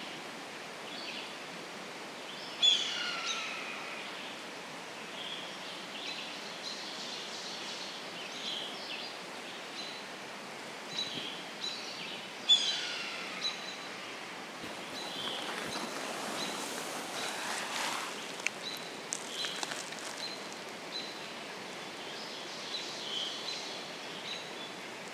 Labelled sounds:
Red-tailed Hawk (Buteo jamaicensis)
- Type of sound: call